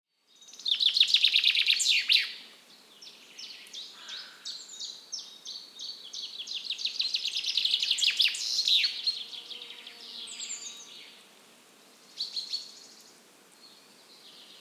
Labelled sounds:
Common Chaffinch (Fringilla coelebs)
- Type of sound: song
- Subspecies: transcaspia
- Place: Darkesh, Maneh Va Samalqan, North Khorasan Province, Iran
- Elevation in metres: 1600
- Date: 2022-04-30 11:25